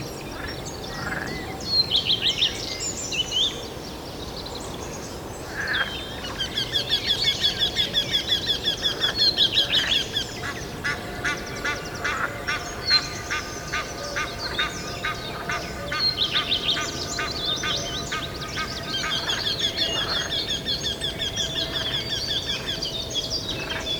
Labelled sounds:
Eurasian Wryneck (Jynx torquilla)
- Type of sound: song